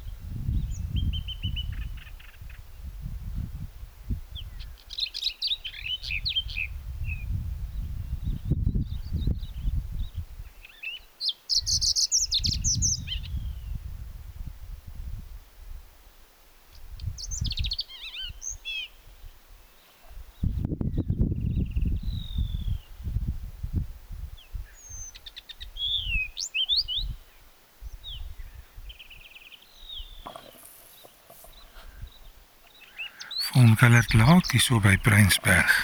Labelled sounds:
Fawn-colored Lark (Calendulauda africanoides)
- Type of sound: song
- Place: Western side, Prynnsberg, Northern Cape, South Africa
- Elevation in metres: 1000
- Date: 2019-02-18 08:30